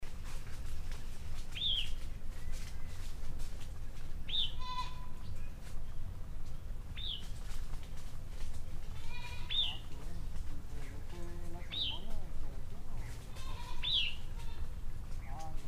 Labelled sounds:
Grey-cheeked Thrush (Catharus minimus)
- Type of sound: call
- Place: Finca Ramírez, vereda Ayacucho, San Cayetano, Norte de Santander, Colombia
- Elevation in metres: 550
- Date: 2009-12-19 09:30
- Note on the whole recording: BSA 762